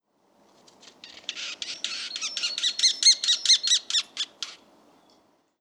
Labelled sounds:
Lesser Spotted Woodpecker (Dryobates minor)
- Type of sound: call
- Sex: female
- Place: Baggböle, Umeå, Västerbottens län, Sweden
- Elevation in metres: 10
- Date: 2021-03-17 12:00